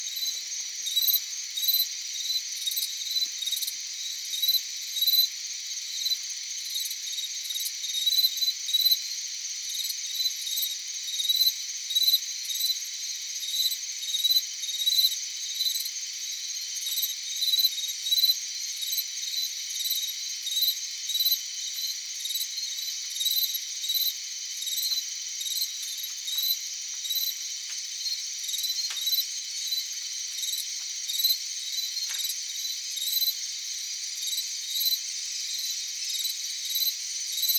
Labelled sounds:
Amur Falcon (Falco amurensis)
- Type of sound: call
- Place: Doyang Reservoir, Wokha, Nagaland, India
- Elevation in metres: 360
- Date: 2016-11-05 17:00